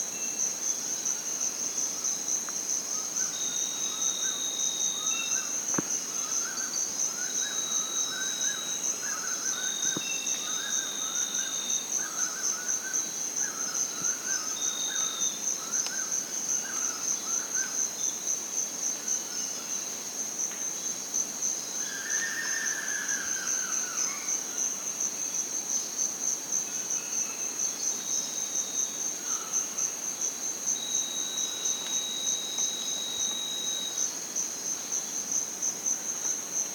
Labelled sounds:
Collared Puffbird (Bucco capensis)
- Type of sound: song